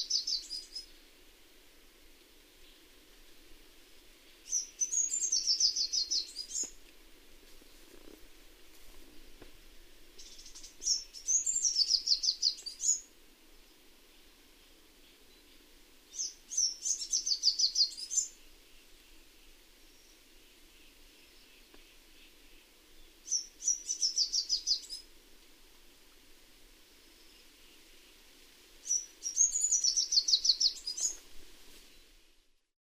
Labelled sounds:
Olive-bellied Sunbird (Cinnyris chloropygius)
- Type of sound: song